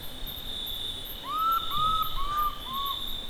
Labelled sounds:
Rufous-bellied Nighthawk (Lurocalis rufiventris)
- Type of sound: song
- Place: Cali, Valle del Cauca, Colombia
- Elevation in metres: 2200
- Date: 2019-01-03 19:00